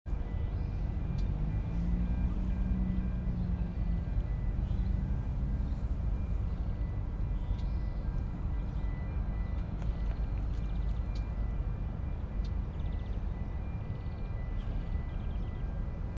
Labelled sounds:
Lesser Whitethroat (Curruca curruca)
- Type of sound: call
- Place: José Celestino Mutis Park (near Cádiz), Cádiz, Andalucía, Spain
- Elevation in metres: 2
- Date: 2019-12-26 09:24